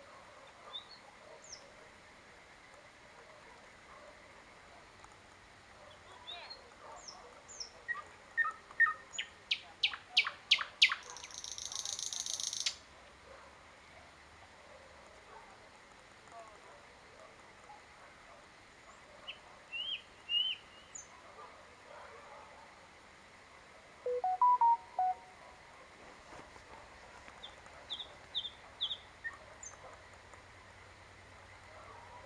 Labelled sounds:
Thrush Nightingale (Luscinia luscinia)
- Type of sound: song